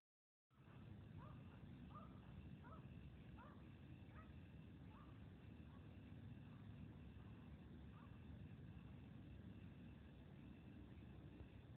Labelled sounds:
Indian Scops Owl (Otus bakkamoena)
- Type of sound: flight call
- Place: Thailavaram, Kanchipuram, Tamil Nadu, India
- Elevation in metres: 50
- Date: 2017-12-05 23:30